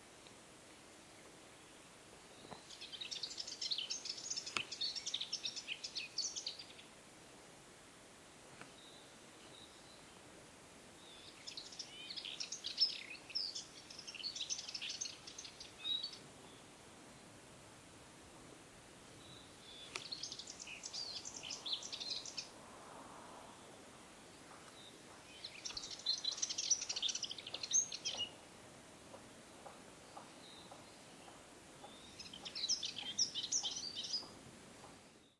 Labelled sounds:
Subalpine Warbler (Sylvia cantillans)
- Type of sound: song